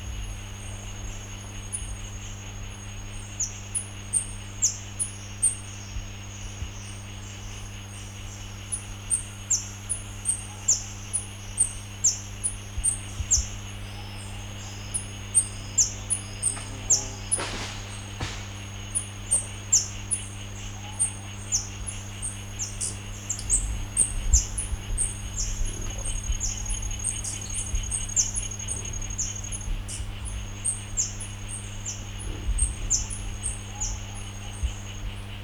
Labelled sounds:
Tooth-billed Hummingbird (Androdon aequatorialis)
- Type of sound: song